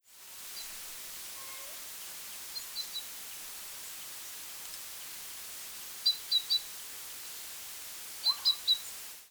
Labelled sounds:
Common Chaffinch (Fringilla coelebs)
- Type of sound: call
- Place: Tanoeiro, Castro Marim, Faro, Portugal
- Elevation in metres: 80
- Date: 2019-10-26 17:58